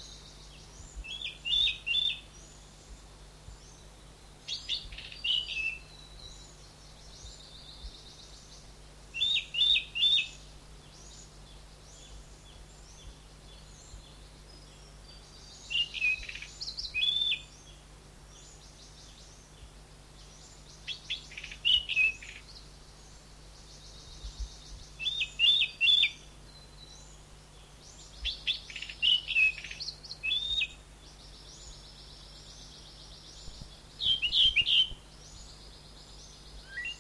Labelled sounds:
Firethroat (Calliope pectardens)
- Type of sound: song